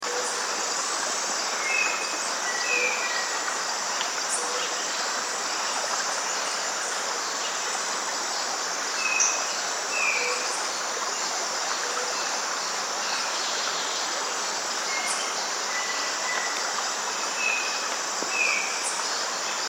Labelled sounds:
Chestnut-backed Antbird (Poliocrania exsul)
- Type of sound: song
- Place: Las Esquinas Rainforest Lodge, Puntarenas, Costa Rica
- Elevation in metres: 260
- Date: 2012-08-14 10:00